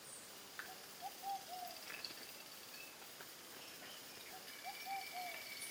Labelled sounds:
Ruddy Pigeon (Patagioenas subvinacea)
- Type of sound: song
- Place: Sinop, Cascalheiras - Mato Grosso, Brazil
- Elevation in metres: 340
- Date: 2022-09-18 10:22
- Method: in the hand